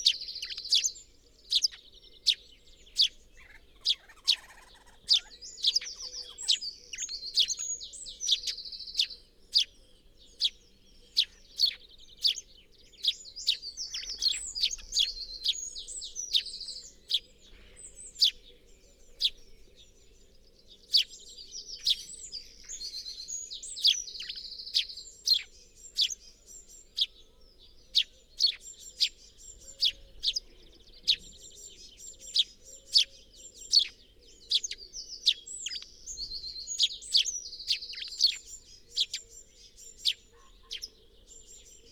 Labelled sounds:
Eurasian Tree Sparrow (Passer montanus)
- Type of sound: call
- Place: Ryedale District (near Helperthorpe), North Yorkshire, England, United Kingdom
- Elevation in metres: 80
- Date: 2015-05-01 05:27